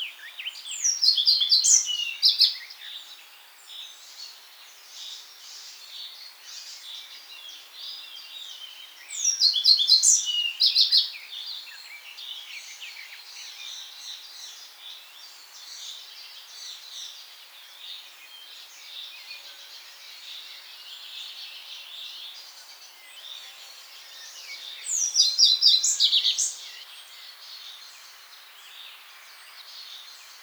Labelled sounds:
European Pied Flycatcher (Ficedula hypoleuca)
- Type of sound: song